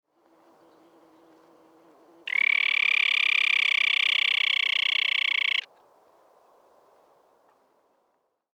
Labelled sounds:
Rock Sandpiper (Calidris ptilocnemis)
- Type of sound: song
- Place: Nome, Nome Census Area, Alaska, United States
- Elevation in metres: 0
- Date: 2017-06-07 07:06